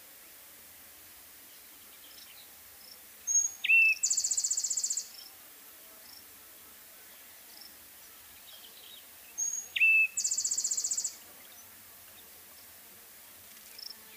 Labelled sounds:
Rufous-winged Sparrow (Peucaea carpalis)
- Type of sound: song